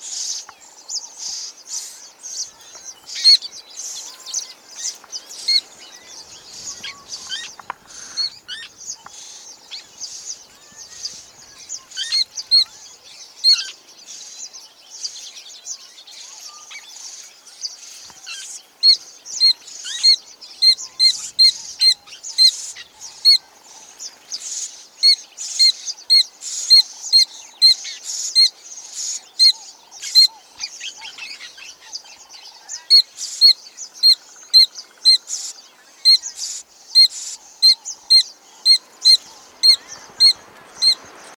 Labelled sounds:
Grey-capped Social Weaver (Pseudonigrita arnaudi)
- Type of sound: call